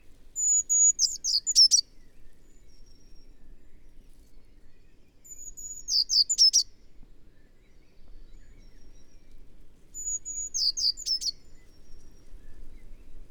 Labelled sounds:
Eurasian Blue Tit (Cyanistes caeruleus)
- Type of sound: call